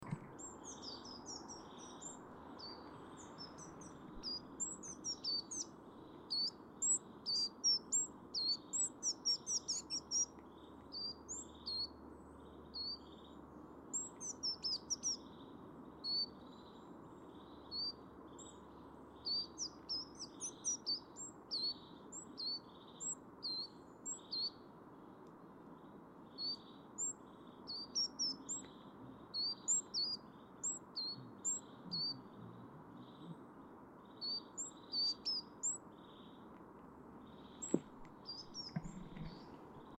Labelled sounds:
Coal Tit (Periparus ater)
- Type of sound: song
- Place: Ekolsund, Enköpings kommun, Sweden
- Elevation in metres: 10
- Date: 2023-02-12 13:00